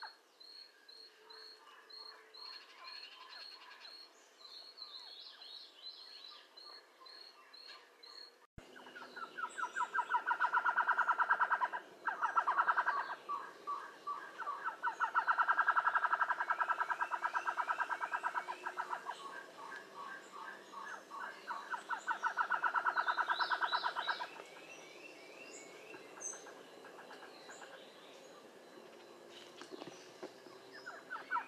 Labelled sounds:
Citreoline Trogon (Trogon citreolus)